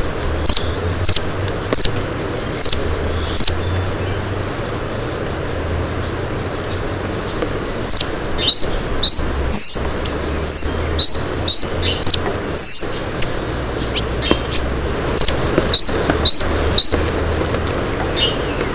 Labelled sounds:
Scaly-breasted Hummingbird (Phaeochroa cuvierii)
- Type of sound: song